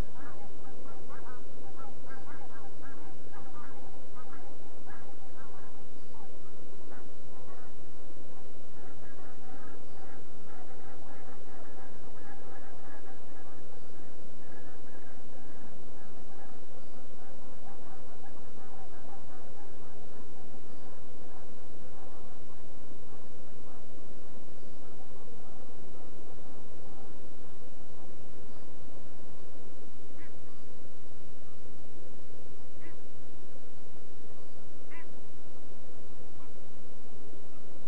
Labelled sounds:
Barnacle Goose (Branta leucopsis)
- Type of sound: nocturnal flight call